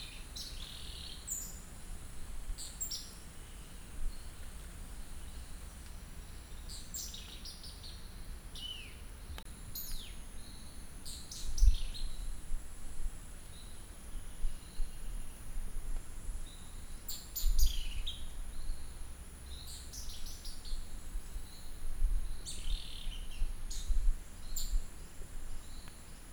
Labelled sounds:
Golden-headed Manakin (Ceratopipra erythrocephala)
- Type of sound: song